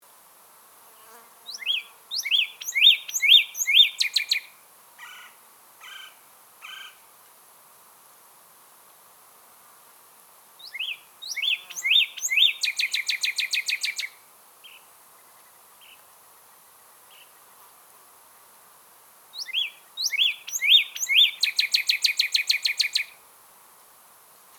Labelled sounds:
Northern Cardinal (Cardinalis cardinalis)
- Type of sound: song
- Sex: male
- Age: adult
- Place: Waterman Creek, Yavapai County, Arizona, United States
- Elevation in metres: 1000
- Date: 2022-04-18 10:00
- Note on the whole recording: About 10m away in desert riparian with large cottonwoods and mesquite understory